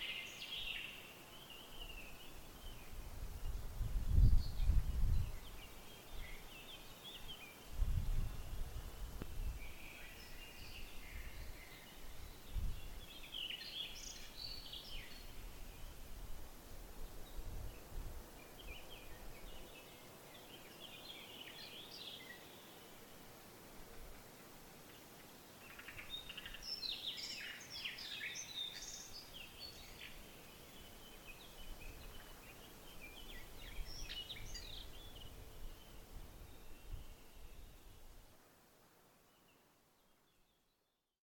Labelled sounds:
Blue Rock Thrush (Monticola solitarius)
- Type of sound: song